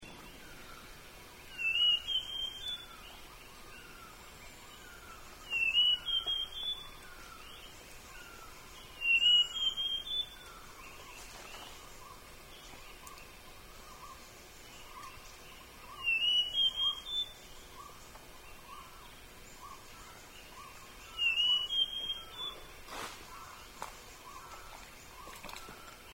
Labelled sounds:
Large Niltava (Niltava grandis)
- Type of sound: song
- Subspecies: grandis
- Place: Mount Victoria, Myanmar
- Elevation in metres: 2400
- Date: 2011-01-18 08:00